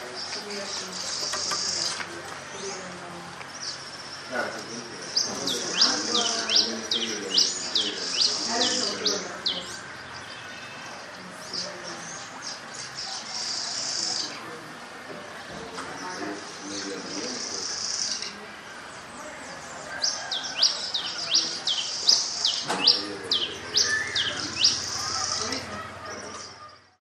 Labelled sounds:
Red Pileated Finch (Coryphospingus cucullatus)
- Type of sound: song